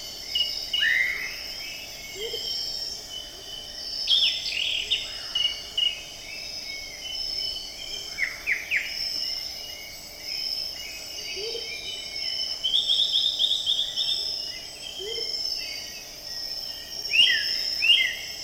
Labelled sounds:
Lawrence's Thrush (Turdus lawrencii)